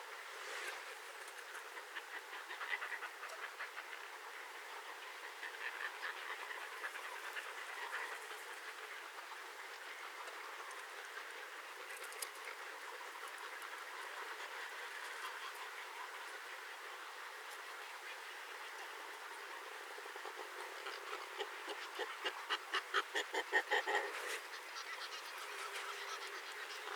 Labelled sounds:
Antarctic Petrel (Thalassoica antarctica)